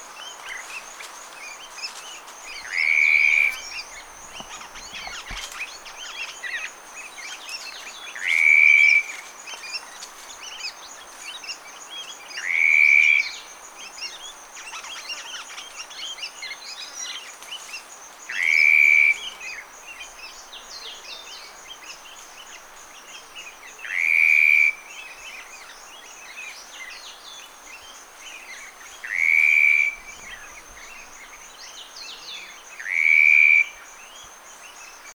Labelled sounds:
Brubru (Nilaus afer)
- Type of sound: call